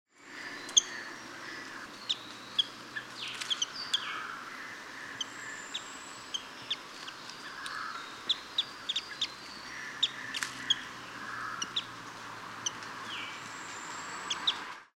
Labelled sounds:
Black-capped White-eye (Zosterops atricapilla)
- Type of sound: call
- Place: Mount Kinabalu lower slopes, Sabah, Borneo, Malaysia
- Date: 2017-02-03 09:00